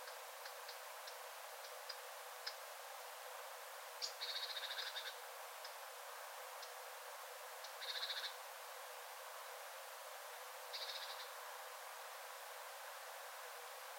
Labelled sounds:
Marsh Tit (Poecile palustris)
- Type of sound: call